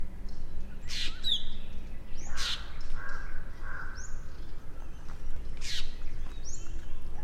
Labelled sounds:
Jerdon's Leafbird (Chloropsis jerdoni)
- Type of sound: song
- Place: Tanasa, Thane, Maharashtra, India
- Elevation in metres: 120
- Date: 2019-01-12 07:30